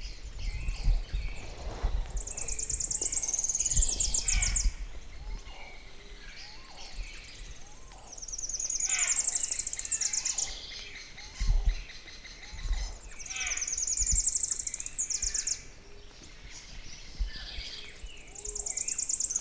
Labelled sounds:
Tropical Parula (Setophaga pitiayumi)
- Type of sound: song